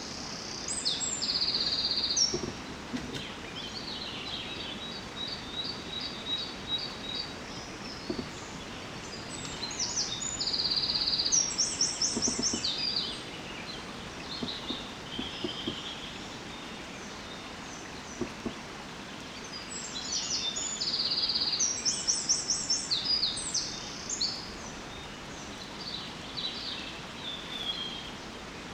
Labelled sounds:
Eurasian Wren (Troglodytes troglodytes)
- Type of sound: song